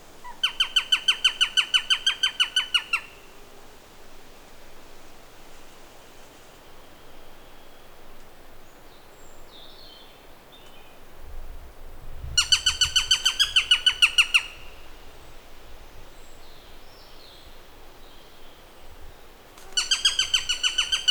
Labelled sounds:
Eurasian Sparrowhawk (Accipiter nisus)
- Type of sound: alarm call